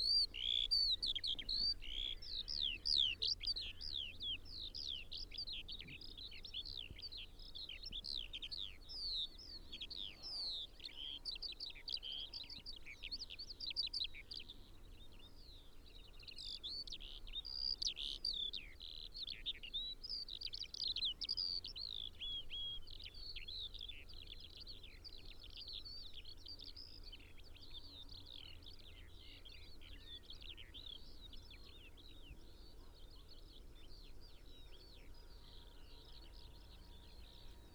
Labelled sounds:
Eurasian Skylark (Alauda arvensis)
- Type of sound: song
- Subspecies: arvensis
- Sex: male
- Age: adult
- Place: Ryedale District (near West Lutton), North Yorkshire, England, United Kingdom
- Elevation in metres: 120
- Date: 2023-06-28 06:47